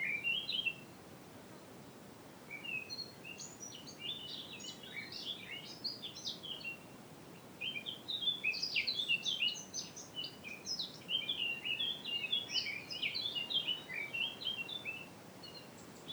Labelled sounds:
Eurasian Blackcap (Sylvia atricapilla)